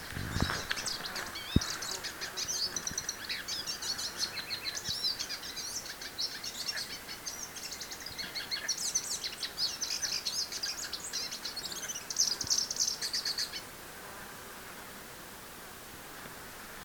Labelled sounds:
Yellow-bellied Siskin (Spinus xanthogastrus)
- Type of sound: song